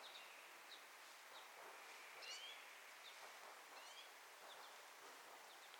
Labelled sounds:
Lesser Redpoll (Acanthis cabaret)
- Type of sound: flight call
- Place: Parigné-l'Évêque, Sarthe, Pays de la Loire, France
- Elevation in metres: 90
- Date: 2021-01-13 15:00